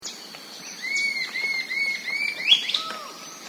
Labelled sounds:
Red-billed Scythebill (Campylorhamphus trochilirostris)
- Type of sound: call
- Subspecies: devius
- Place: Old rd Cochabamba - V. Tunari, Camp 4; Carrasco NP, Cochabamba 1000 -, Bolivia
- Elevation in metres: 1500
- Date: 1996-08-27 6:13